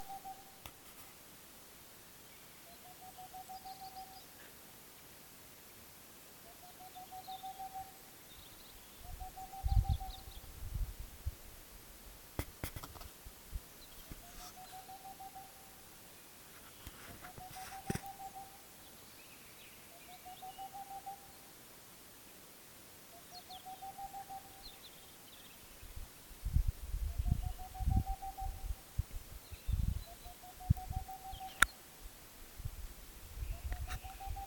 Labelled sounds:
Boreal Owl (Aegolius funereus)
- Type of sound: song
- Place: Le Bousquet, Aude, Occitanie, France
- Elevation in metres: 1600
- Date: 2020-03-14 19:30
- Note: recorded with an audiomoth